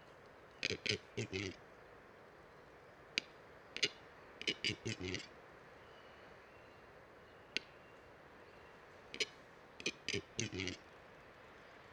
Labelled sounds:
Western Capercaillie (Tetrao urogallus)